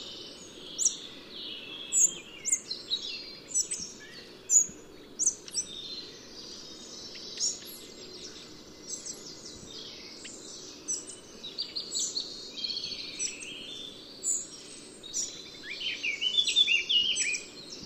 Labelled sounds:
Spotted Flycatcher (Muscicapa striata)
- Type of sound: song